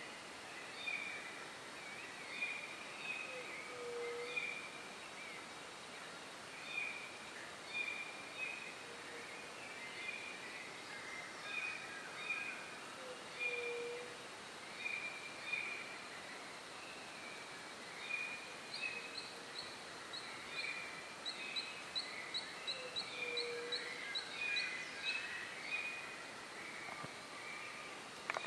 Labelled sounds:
Short-tailed Pygmy Tyrant (Myiornis ecaudatus)
- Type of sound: song
- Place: Porto Estrela, Mato Grosso, Brazil
- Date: 2017-08-02 06:00